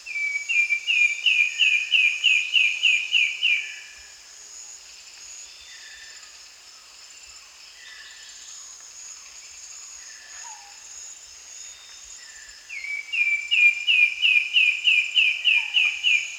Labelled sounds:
Sooty Antbird (Percnostola fortis)
- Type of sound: song